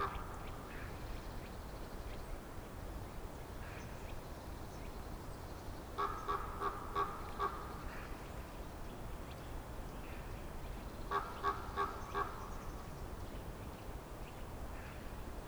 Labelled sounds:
Northern Raven (Corvus corax)
- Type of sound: call